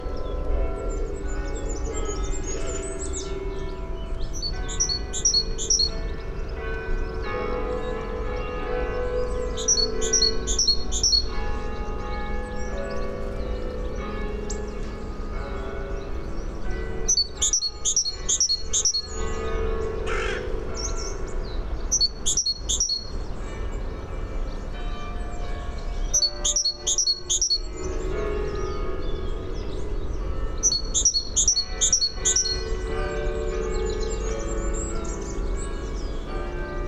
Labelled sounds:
Great Tit (Parus major)
- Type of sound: song
- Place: Ireland (near Cobh), Cork, County Cork, Ireland
- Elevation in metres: 30
- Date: 2021-03-19 9:00